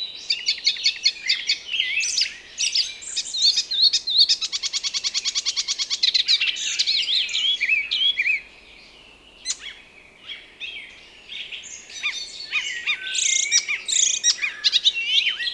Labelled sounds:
Icterine Warbler (Hippolais icterina)